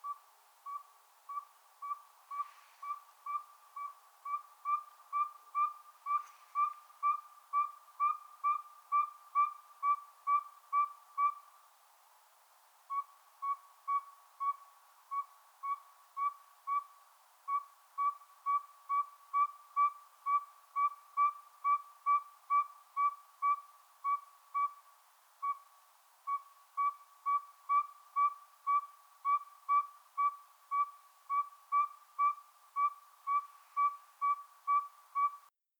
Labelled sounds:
Northern Saw-whet Owl (Aegolius acadicus)
- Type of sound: song
- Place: New York (near Riverhead), Suffolk County, New York, United States
- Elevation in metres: 40
- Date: 2017-03-18 05:30
- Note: Northern saw-whet owl singing (in response to playback) from pitch pine dominated coastal pine barrens habitat. Perched approx 15' above ground in a pitch pine. Bird was also observed singing while flying. Temperature was 23 F with no wind. Cloudless with a nearly full moon. Made with Olympus LS-10 and Sennheiser MKE 300. Recording edited by slight amplification, high-pass filter, and minor cropping